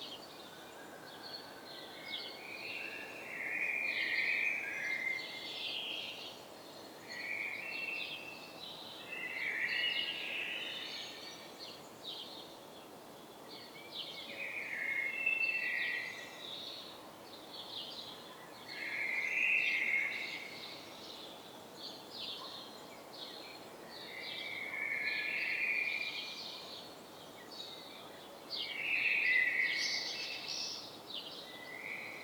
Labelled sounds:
Common Blackbird (Turdus merula)
- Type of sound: song